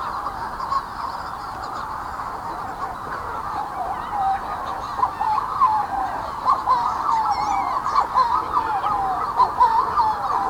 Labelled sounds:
Manx Shearwater (Puffinus puffinus)